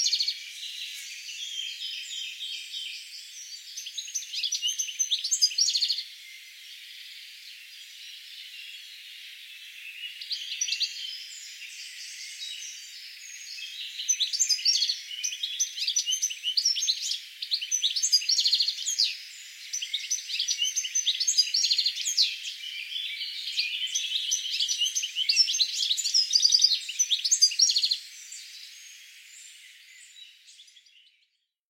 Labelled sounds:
European Goldfinch (Carduelis carduelis)
- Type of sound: song